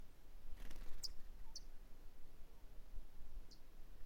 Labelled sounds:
Yellowhammer (Emberiza citrinella)
- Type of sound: call
- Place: Pallars Jussà (near La Torre de Cabdella), Lleida, Catalunya, Spain
- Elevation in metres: 1500
- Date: 2020-09-26 11:00